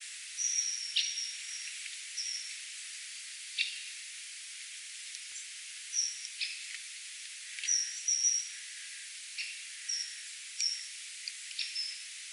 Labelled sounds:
Common Kingfisher (Alcedo atthis)
- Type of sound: flight call
- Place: Siebentischwald, Augsburg, Bavarian Swabia, Bavaria, Germany
- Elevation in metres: 500
- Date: 2014-10-25 09:30
- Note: call "in flight"...( most likely) ---- In a "River-side-forest area" in mixed forest